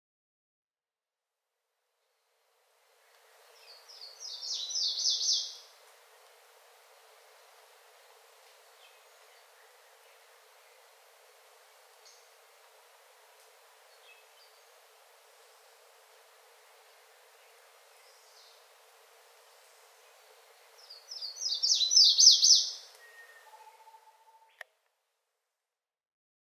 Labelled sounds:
Slate-throated Whitestart (Myioborus miniatus)
- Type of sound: song
- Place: Parque Nacional Cerro Verde, El Salvador
- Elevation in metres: 2000
- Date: 2017-06-21 10:00
- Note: Clearly seen vocalizing. Common bird in this Cloud forest